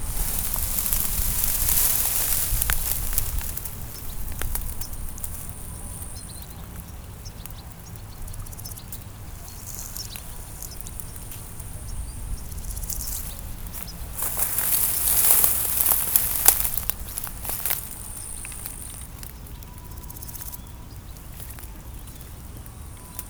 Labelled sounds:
Chrysochraon dispar
- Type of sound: calling song